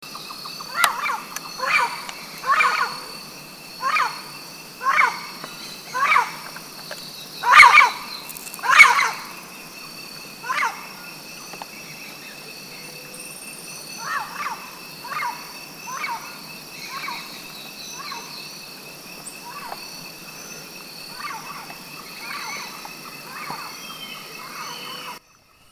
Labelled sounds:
Yellow-crowned Amazon (Amazona ochrocephala)
- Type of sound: flight call
- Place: Purus River, Boca do Acre, State of Amazonas, Brazil
- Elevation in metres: 150
- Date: 2016-05-26 06:30